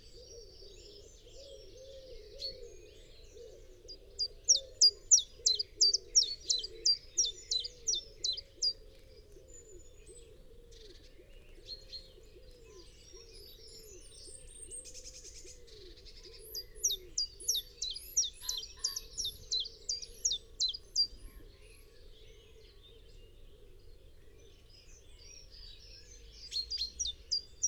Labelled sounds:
Common Chiffchaff (Phylloscopus collybita)
- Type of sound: song